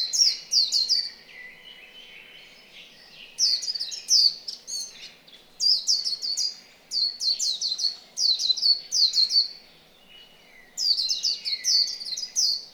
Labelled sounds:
Swinhoe's White-eye (Zosterops simplex)
- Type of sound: dawn song